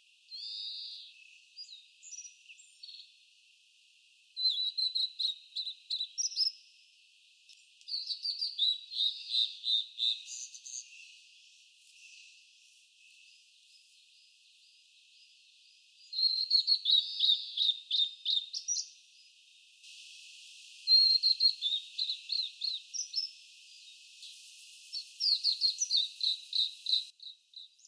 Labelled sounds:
Blue-and-white Flycatcher (Cyanoptila cyanomelana)
- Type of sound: song